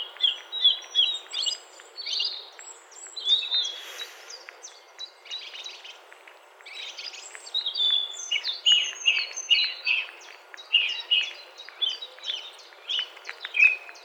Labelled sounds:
Song Thrush (Turdus philomelos)
- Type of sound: song